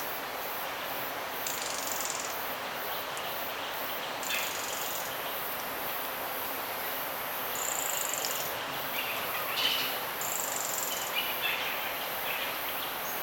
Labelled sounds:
Swynnerton's Robin (Swynnertonia swynnertoni)